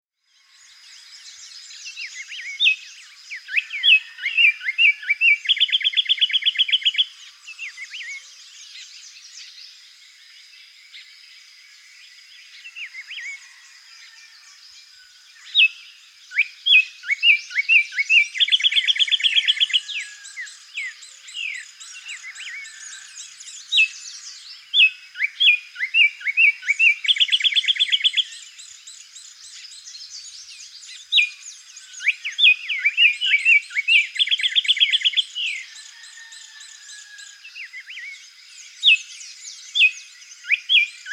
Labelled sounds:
Black-striped Sparrow (Arremonops conirostris)